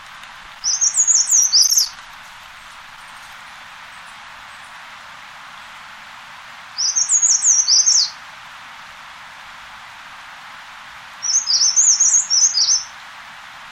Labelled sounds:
Kloss's Leaf Warbler (Phylloscopus ogilviegranti)
- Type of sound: song
- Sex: male
- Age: adult
- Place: Longcanggou, Yingjing, Sichuan, China
- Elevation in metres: 1800
- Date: 2016-06-09 10:00